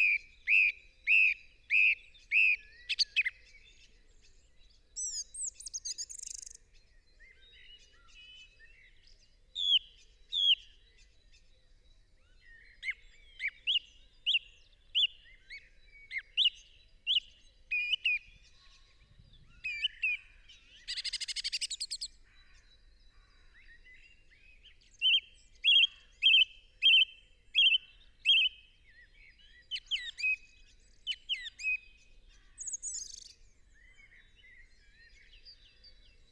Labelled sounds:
Song Thrush (Turdus philomelos)
- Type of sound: song